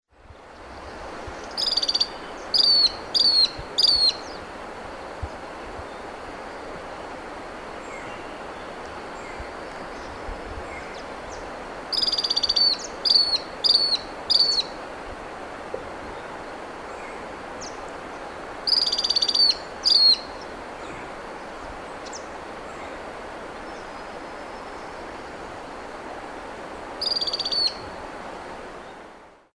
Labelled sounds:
Lemon-browed Flycatcher (Conopias cinchoneti)
- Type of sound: call
- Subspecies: cinchoneti
- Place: Napo: 'Cabañas San Isidro', 1-2 km SW Cosanga, Ecuador
- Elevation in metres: 2100